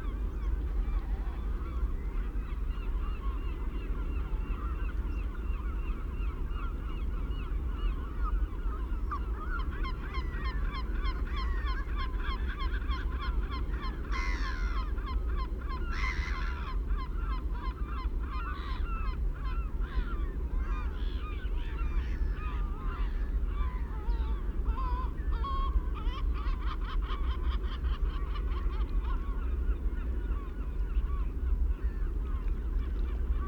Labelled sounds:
Black-headed Gull (Chroicocephalus ridibundus)